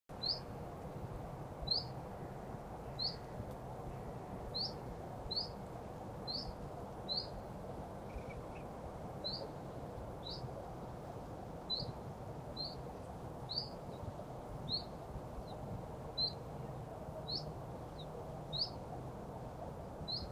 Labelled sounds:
Common Chiffchaff (Phylloscopus collybita)
- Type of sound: call
- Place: Oder-Spree (near Spreenhagen), Brandenburg, Germany
- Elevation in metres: 30
- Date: 2018-11-14 08:38